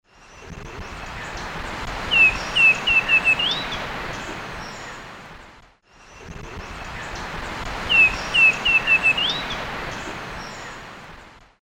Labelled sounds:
Black-and-white Becard (Pachyramphus albogriseus)
- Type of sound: song
- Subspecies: albogriseus
- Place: Napo: Tena, Ecuador
- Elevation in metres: 500